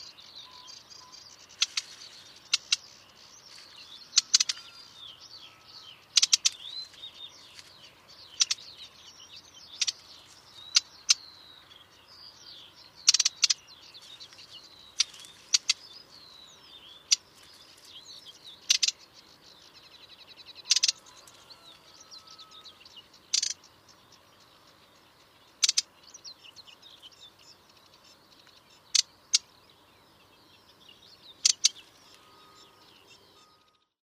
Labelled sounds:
Sedge Warbler (Acrocephalus schoenobaenus)
- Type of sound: call